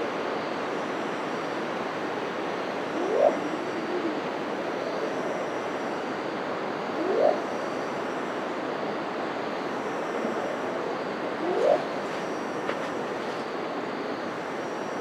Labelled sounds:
Green Imperial Pigeon (Ducula aenea)
- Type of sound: song